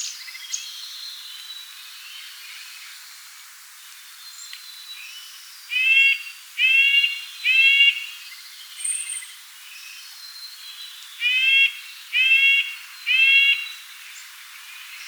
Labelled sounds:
Red-breasted Nuthatch (Sitta canadensis)
- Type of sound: call